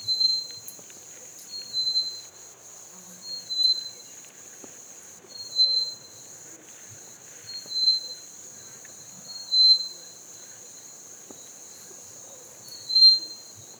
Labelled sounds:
Jameson's Wattle-eye (Platysteira jamesoni)